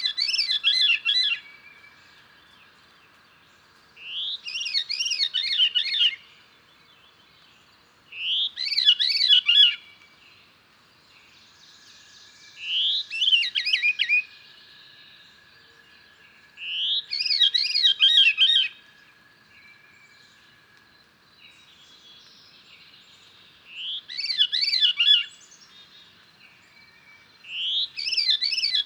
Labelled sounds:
Veery (Catharus fuscescens)
- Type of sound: song